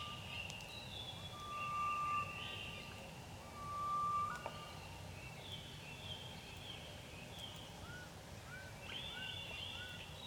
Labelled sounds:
Grey-headed Bushshrike (Malaconotus blanchoti)
- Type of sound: call